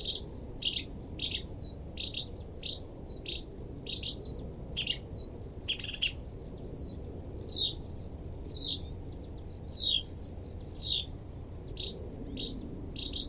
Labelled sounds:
Marsh Warbler (Acrocephalus palustris)
- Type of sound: song